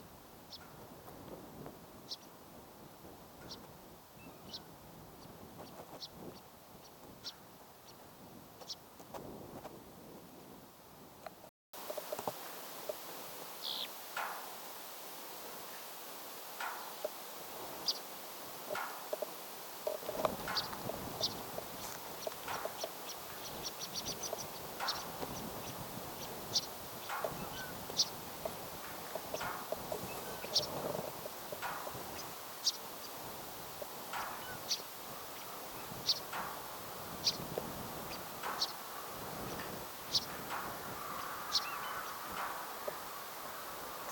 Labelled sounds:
Blanford's Snowfinch (Pyrgilauda blanfordi)